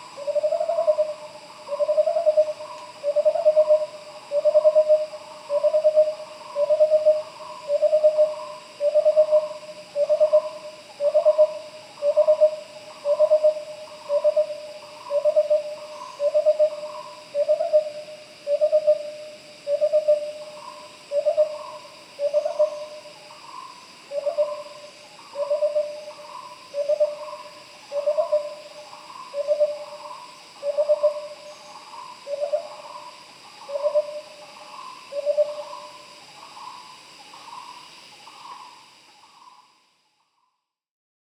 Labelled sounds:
Golden-whiskered Barbet (Psilopogon chrysopogon)
- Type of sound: call